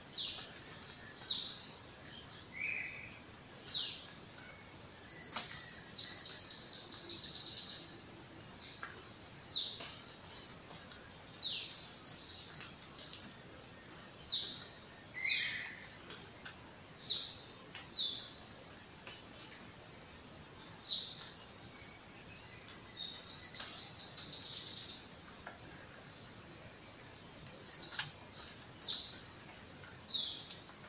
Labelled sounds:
Dot-winged Antwren (Microrhopias quixensis)
- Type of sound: song